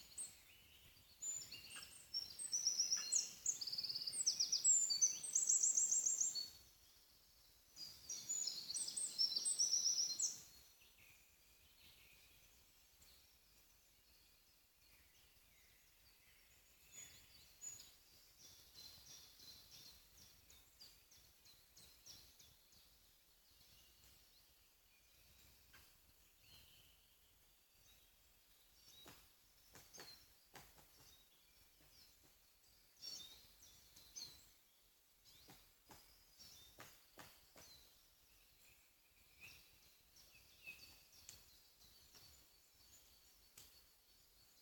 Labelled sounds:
White-backed Woodpecker (Dendrocopos leucotos)
- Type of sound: call